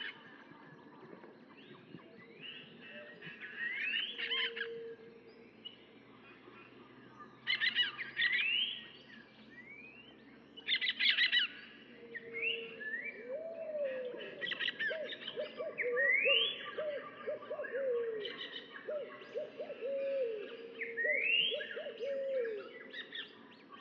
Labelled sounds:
Red-billed Pigeon (Patagioenas flavirostris)
- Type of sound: song